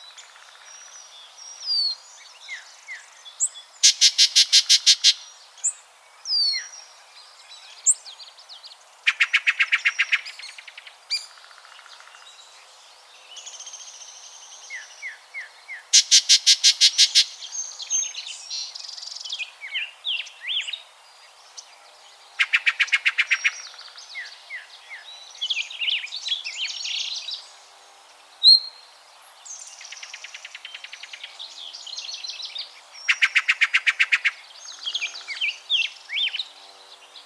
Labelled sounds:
Yellow-breasted Chat (Icteria virens)
- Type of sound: song